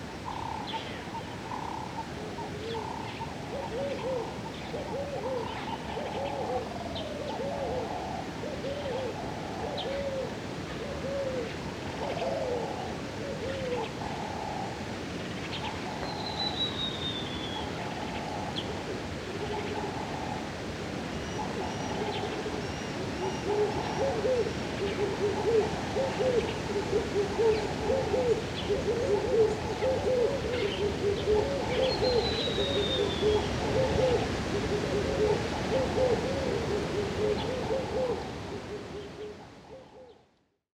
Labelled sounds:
Spectacled Weaver (Ploceus ocularis)
- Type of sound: song